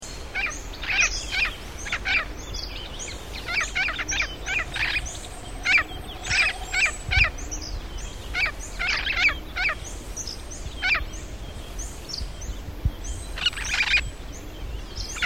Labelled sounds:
Scaly-naped Amazon (Amazona mercenarius)
- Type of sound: flight call
- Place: Chojña Khota, first lower camp; near Inquisivi, La Paz, Bolivia
- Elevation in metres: 3100
- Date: 1993-12-07 5:50
- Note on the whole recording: At first a pair, then three, flying in circles